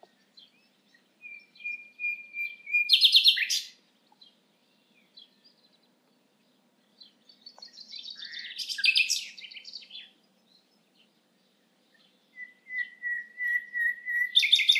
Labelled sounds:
Common Nightingale (Luscinia megarhynchos)
- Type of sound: song